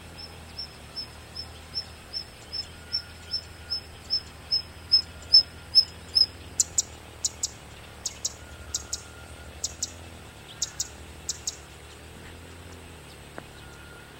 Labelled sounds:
Zitting Cisticola (Cisticola juncidis)
- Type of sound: song
- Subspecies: brunniceps
- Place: Kin, Okinawa Prefecture, Japan
- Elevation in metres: 20
- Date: 2014-08-23 08:30